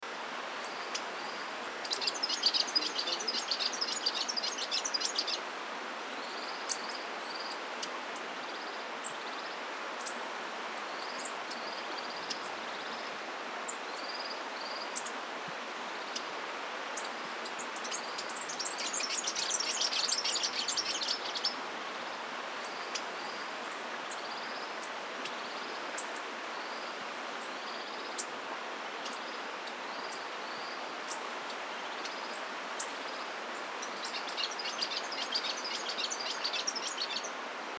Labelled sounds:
Scarlet-bellied Mountain Tanager (Anisognathus igniventris)
- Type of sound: song
- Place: Apalla-Andamarca Road, Junin, Peru
- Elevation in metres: 3200
- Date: 2013-10-05 14:15
- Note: Highpass 250Hz, volume up